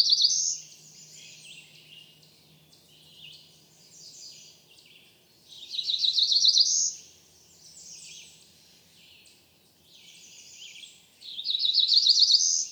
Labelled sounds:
Cerulean Warbler (Setophaga cerulea)
- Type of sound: song